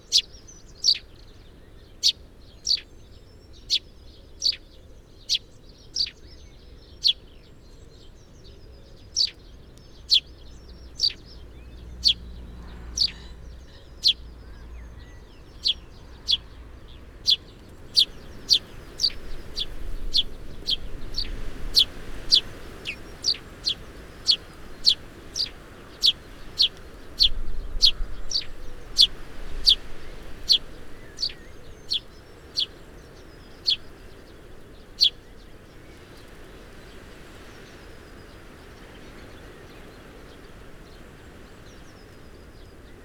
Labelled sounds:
Eurasian Tree Sparrow (Passer montanus)
- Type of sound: call